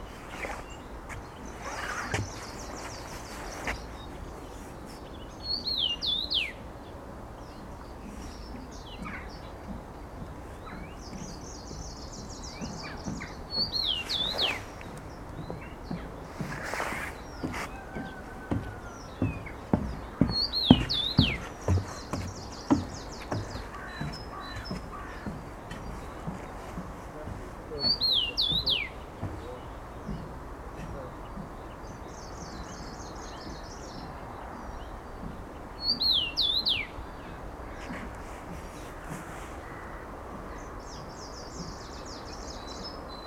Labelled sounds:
Common Rosefinch (Carpodacus erythrinus)
- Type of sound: song